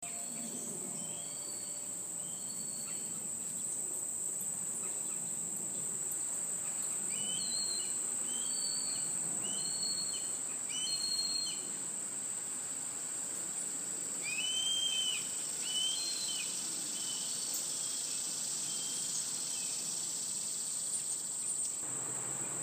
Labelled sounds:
Red-tailed Hawk (Buteo jamaicensis)
- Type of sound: flight call
- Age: juvenile
- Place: Yorktown (near Yorktown Heights), Westchester County, New York, United States
- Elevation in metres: 130
- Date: 2014-08-27 14:00
- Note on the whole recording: Recently fledged Juvenile often calling and flying around area. Adults (presumably parents) often seen nearby